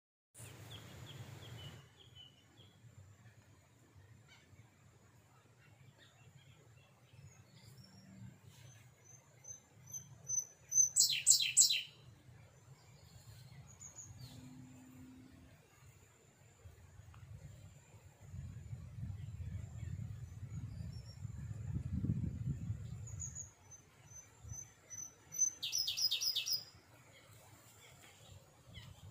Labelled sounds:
Indian Blue Robin (Larvivora brunnea)
- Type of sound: call
- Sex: male
- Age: adult
- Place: Thimphu, Bhutan
- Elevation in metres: 2200
- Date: 2020-08-25 12:00